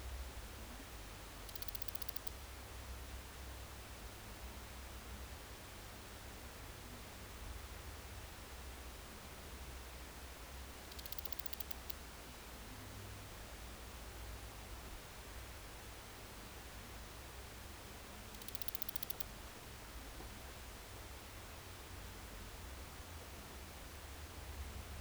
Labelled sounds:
Andros Bright Bush-cricket (Poecilimon klausgerhardi)
- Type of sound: calling song
- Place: Andros, Greece
- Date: 2004-05-26 23:25